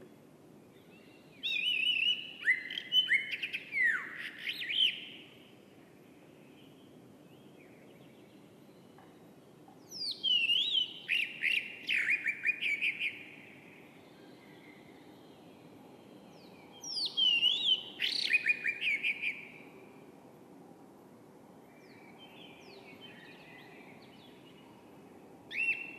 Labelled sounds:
Chinese Blackbird (Turdus mandarinus)